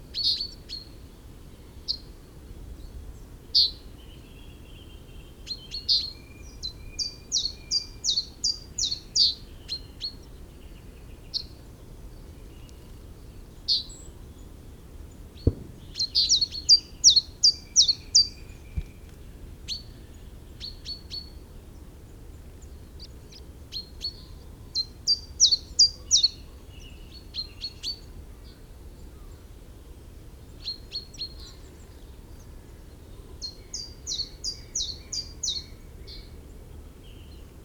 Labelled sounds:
Common Chiffchaff (Phylloscopus collybita)
- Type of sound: song